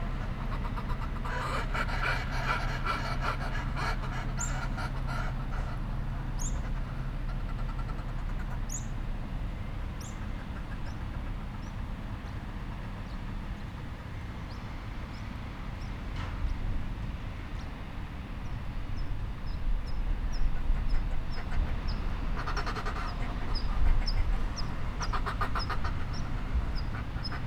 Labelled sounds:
Northern Fulmar (Fulmarus glacialis)
- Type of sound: call